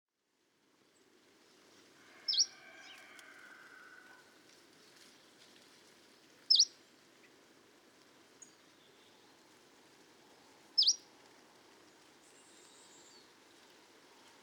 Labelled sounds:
Canary Islands Chiffchaff (Phylloscopus canariensis)
- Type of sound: call
- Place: Erjos, Tenerife, Canarias, Spain
- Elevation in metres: 1000
- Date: 2016-12-26 08:14